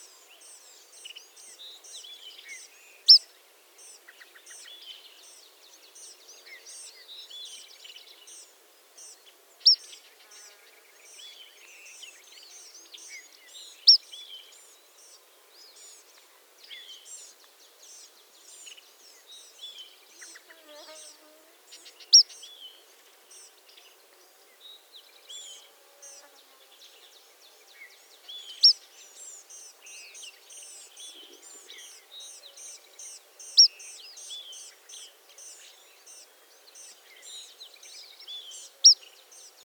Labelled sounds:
Vermilion Flycatcher (Pyrocephalus obscurus)
- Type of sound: call